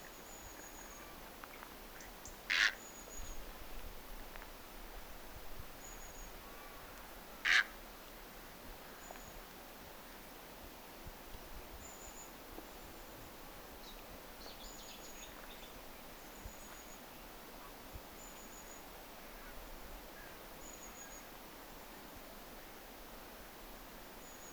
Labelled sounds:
Little Egret (Egretta garzetta)
- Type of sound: call
- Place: Big Otmoor, Otmoor RSPB, Oxfordshire, England, United Kingdom
- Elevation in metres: 60
- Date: 2021-09-22 19:00
- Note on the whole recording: Bird standing in a pond calling, three other birds on the same pond. Meadow with ponds. No edits, recorded using Olympus LS-P1